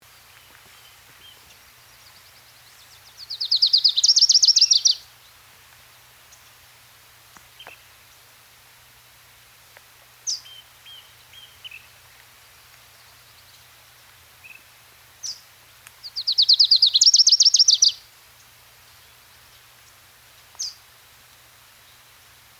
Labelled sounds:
Lucy's Warbler (Leiothlypis luciae)
- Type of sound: call, song
- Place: Corn Creek Field Station, Desert NWR, NV, United States
- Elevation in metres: 900
- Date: 2018-05-22 07:00
- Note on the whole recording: About 20ft away in small honey mesquite